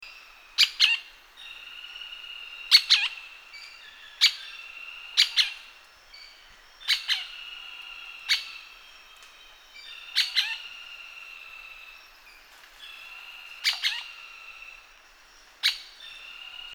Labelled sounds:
Olive-backed Foliage-gleaner (Automolus infuscatus)
- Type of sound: call
- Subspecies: infuscatus
- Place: Explorer's Inn, Tambopata, Peru
- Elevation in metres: 150
- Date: 2011-04-10 07:00
- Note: natural vocalization; calls from one of a pair of aggressively interacting birds